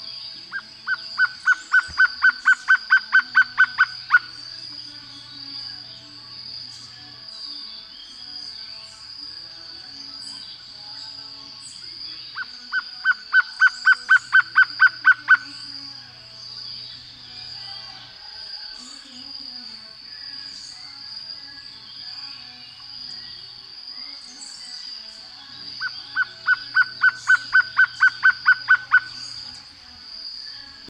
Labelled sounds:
Gartered Trogon (Trogon caligatus)
- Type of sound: song